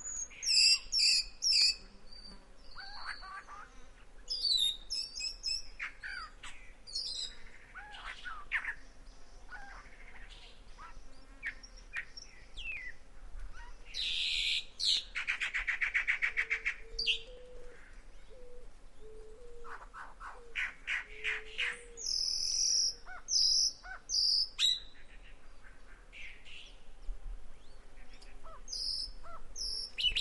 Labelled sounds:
Long-tailed Mockingbird (Mimus longicaudatus)
- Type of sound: song